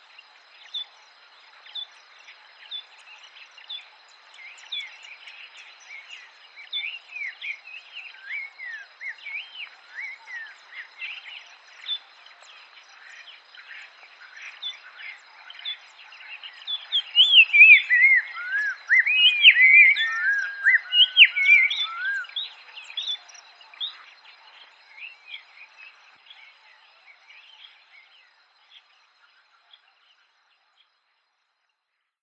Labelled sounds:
Black-crowned Tchagra (Tchagra senegalus)
- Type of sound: song